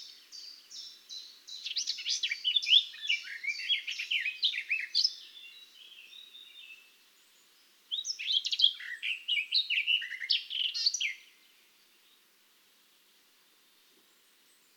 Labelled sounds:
Garden Warbler (Sylvia borin)
- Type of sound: song